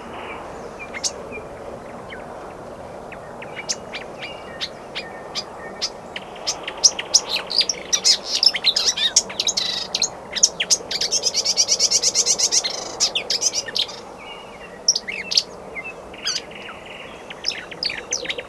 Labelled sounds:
Marsh Warbler (Acrocephalus palustris)
- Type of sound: song